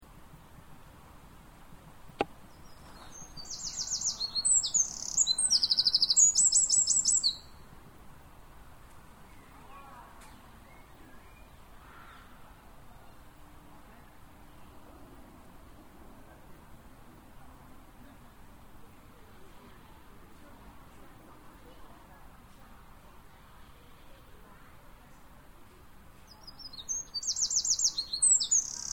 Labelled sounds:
Eurasian Wren (Troglodytes troglodytes)
- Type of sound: song
- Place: Cromvliet, Rijswijk, ZH, Netherlands
- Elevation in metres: -3
- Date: 2009-07-10 21:00
- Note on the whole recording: single songs, intervals between them shortened. bird flew back and forth to its nest, pausing for a song inbetween